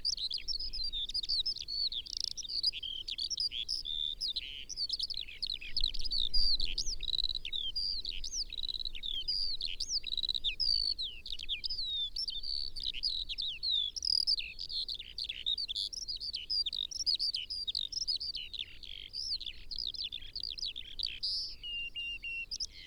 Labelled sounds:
Eurasian Skylark (Alauda arvensis)